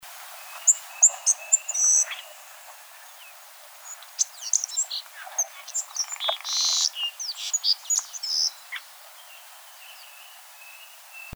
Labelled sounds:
Green-winged Pytilia (Pytilia melba)
- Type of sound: song
- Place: Babati, Arusha, Tanzania
- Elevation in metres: 950
- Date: 2011-11-19 07:27